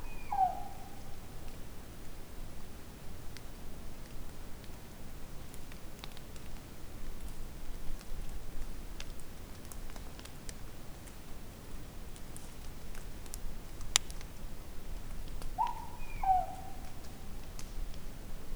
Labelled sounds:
Tawny Owl (Strix aluco)
- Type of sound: song